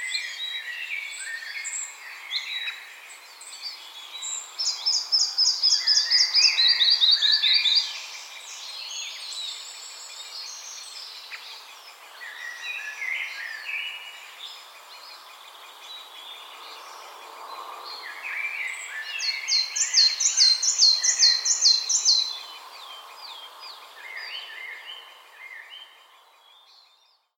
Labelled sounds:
Red-breasted Flycatcher (Ficedula parva)